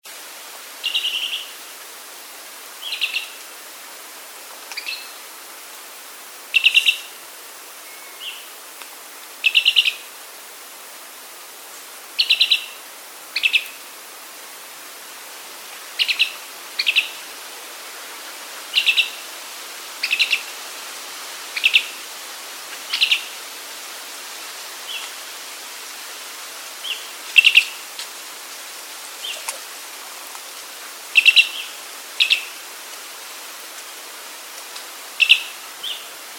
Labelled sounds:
Western Fire-eye (Pyriglena maura)
- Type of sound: call, song
- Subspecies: hellmayri
- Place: Jardin Botanico Santa Cruz, Bolivia
- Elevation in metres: 400
- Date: 2007-06-29 11:00
- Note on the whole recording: Response to playback (of Myrmoborus leucophrys from San Martin, Peru) of a pair in <2m up in dense understory of semi-deciduous Chiquitano woodland in low area of green vegetation. Male is the bird on-mic